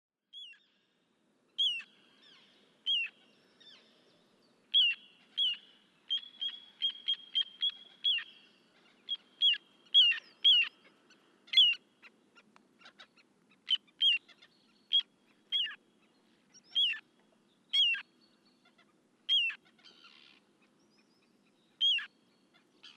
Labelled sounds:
Little Ringed Plover (Charadrius dubius)
- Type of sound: alarm call, call
- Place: Lewsze Peatworks, Podlaskie Voivodeship, Poland
- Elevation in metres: 140
- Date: 2017-07-08 15:30